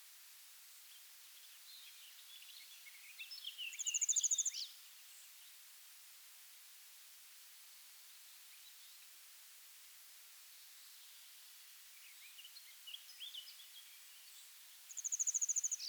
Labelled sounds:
Grey Wagtail (Motacilla cinerea)
- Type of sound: song